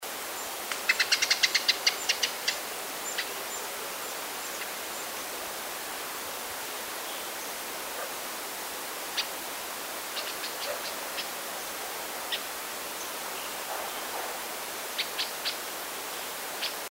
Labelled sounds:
Black-throated Thrush (Turdus atrogularis)
- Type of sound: alarm call, call
- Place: Jungle Lore Birding Lodge, Pangot, Uttarakhand, India
- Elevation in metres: 2000
- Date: 2011-03-01
- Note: Settling for the night in a grove of thick brush